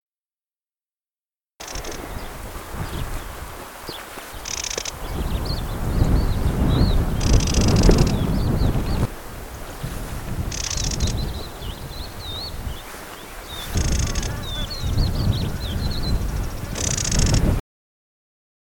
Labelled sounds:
Spectacled Warbler (Curruca conspicillata)
- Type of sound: call
- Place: eBird Hotspot Cape Greco, Cyprus
- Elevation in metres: 20
- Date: 2021-03-11 11:00
- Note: Recorded with my ZOOM H5 Handy Recorder Bird sitting in a bush and it was strong wind so a little wind noise in the recording